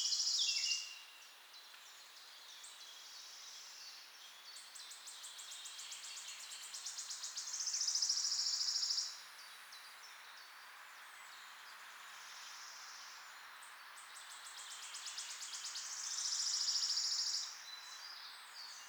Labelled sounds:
Wood Warbler (Phylloscopus sibilatrix)
- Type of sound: song